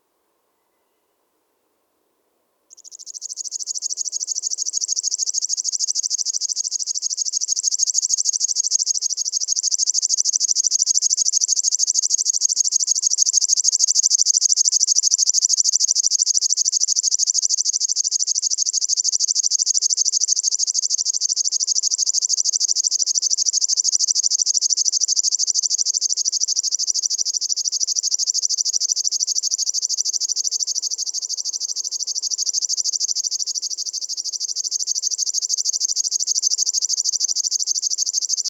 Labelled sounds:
River Warbler (Locustella fluviatilis)
- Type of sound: song